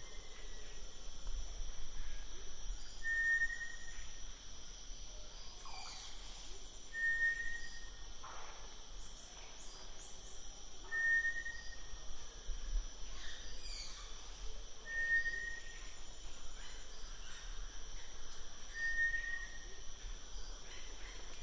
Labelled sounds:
Bartlett's Tinamou (Crypturellus bartletti)
- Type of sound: song